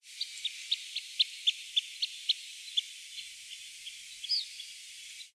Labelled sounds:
Slender-billed Miner (Geositta tenuirostris)
- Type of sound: song
- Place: Pomacocha Lake, Junín, Peru
- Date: 2008-08-08 08:30
- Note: ID certainty 80%. End of song. (Archiv. tape 539 side A track 59 seq. A)